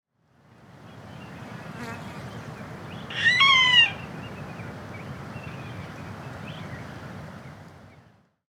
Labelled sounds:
Golden-tailed Woodpecker (Campethera abingoni)
- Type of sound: call
- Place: Makhado Local Municipality (near Louis Trichardt), Vhembe District Municipality, Limpopo, South Africa
- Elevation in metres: 1100
- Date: 2023-09-02 10:00